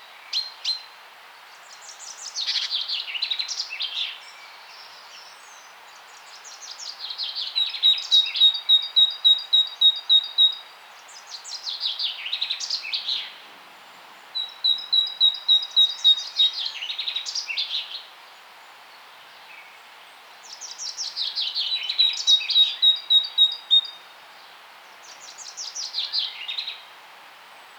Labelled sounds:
Great Tit (Parus major)